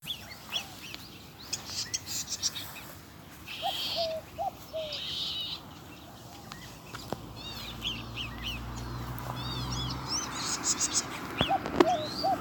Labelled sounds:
Golden-headed Cisticola (Cisticola exilis)
- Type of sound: song
- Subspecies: alexandrae
- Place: Nightcliff, Darwin Municipality, Northern Territory, Australia
- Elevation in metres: 10
- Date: 2021-11-19 06:20